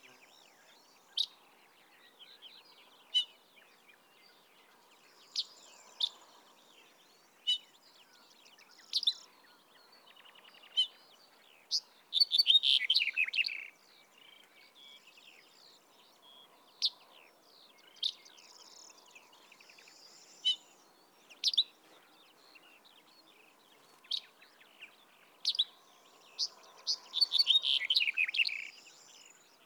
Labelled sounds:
Black-headed Bunting (Emberiza melanocephala)